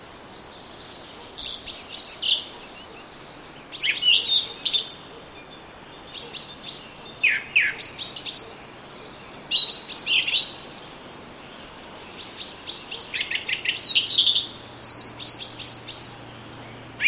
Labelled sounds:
Song Thrush (Turdus philomelos)
- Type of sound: song